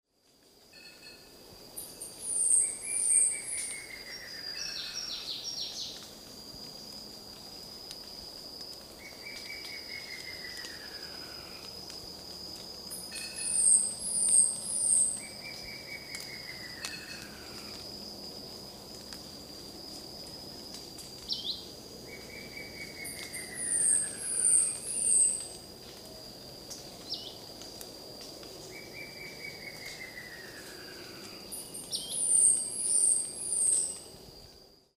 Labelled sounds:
Pectoral Sparrow (Arremon taciturnus)
- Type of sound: song
- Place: Montividiu, Goiás, Brazil
- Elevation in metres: 850
- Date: 2015-01-27 08:00